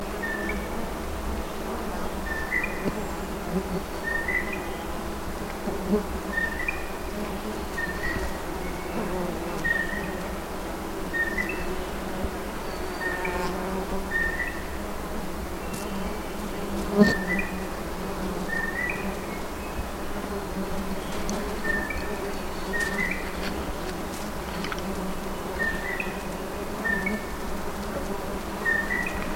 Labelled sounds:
Blue Jay (Cyanocitta cristata)
- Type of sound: call
- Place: Jefferson Notch, Coos Co., New Hampshire, United States
- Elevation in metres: 900
- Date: 2017-06-17 18:51